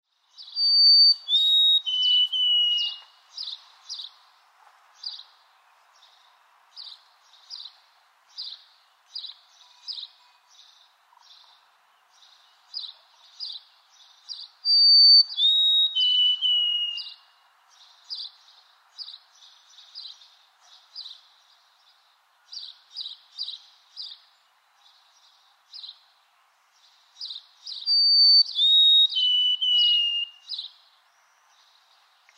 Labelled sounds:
White-throated Sparrow (Zonotrichia albicollis)
- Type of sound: song
- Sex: male
- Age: adult
- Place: Arrondissement de Saint-Claude (near Les Bouchoux), Jura, Bourgogne-Franche-Comté, France
- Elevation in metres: 950
- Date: 2022-07-03 07:30